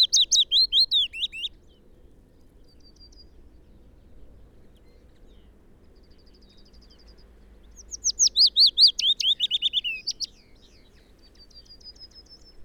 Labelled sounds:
Willow Warbler (Phylloscopus trochilus)
- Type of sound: song